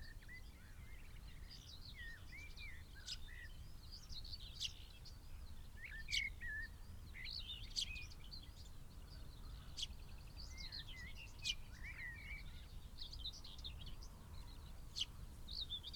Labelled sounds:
Common Whitethroat (Curruca communis)
- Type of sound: song